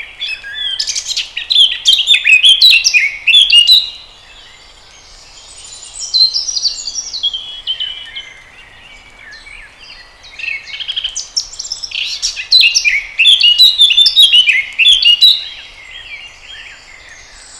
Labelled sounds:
Eurasian Blackcap (Sylvia atricapilla)
- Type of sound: song